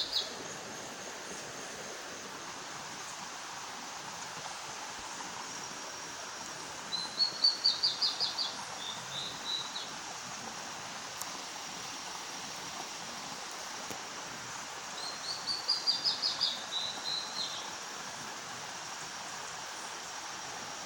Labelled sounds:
Dull-mantled Antbird (Sipia laemosticta)
- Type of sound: song